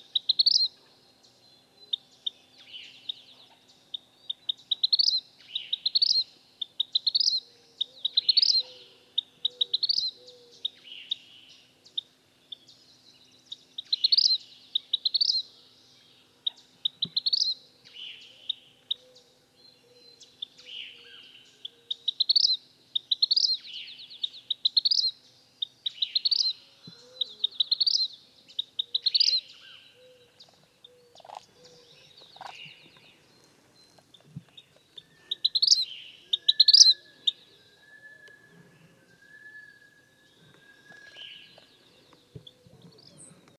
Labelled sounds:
Vermilion Flycatcher (Pyrocephalus obscurus)
- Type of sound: dawn song